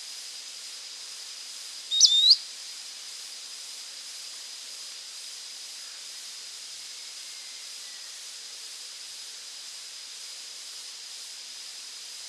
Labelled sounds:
Forest Elaenia (Myiopagis gaimardii)
- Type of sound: song